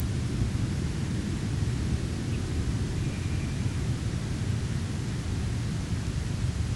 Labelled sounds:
Water Rail (Rallus aquaticus)
- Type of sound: nocturnal flight call
- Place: Tory Island, County Donegal, County Donegal, Ireland
- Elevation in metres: 10
- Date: 2021-08-05 03:00